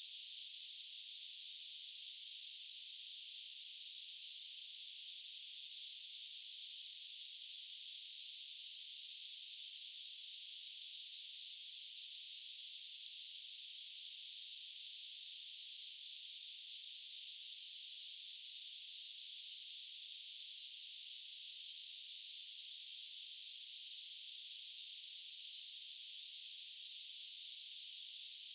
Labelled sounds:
Eurasian Siskin (Spinus spinus)
- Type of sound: call
- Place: Augsburg, Haunstetten-Ost, Siebentischwald, Germany
- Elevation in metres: 500
- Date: 2015-12-31 08:00